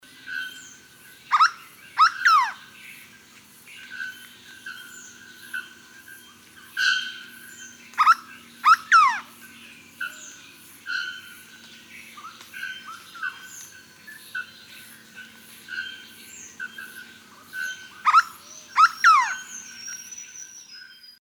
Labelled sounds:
Hooded Berryeater (Carpornis cucullata)
- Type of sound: song
- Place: Estrada da Graciosa, Paraná state, Brazil
- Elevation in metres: 875
- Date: 2002-12-02 07:17
- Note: Montane forest. Singing in an emergent, 25-30 m above ground